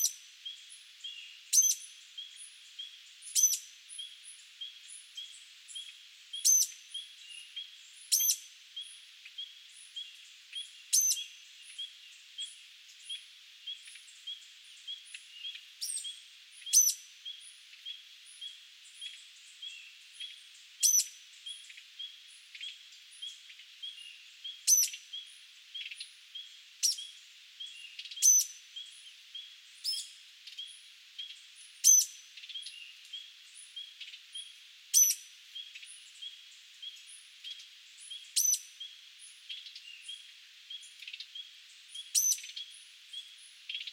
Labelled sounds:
Rufous-breasted Flycatcher (Leptopogon rufipectus)
- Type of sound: call
- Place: Otun Quimbaya, Colombia
- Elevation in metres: 2000
- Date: 2017-01-12 10:00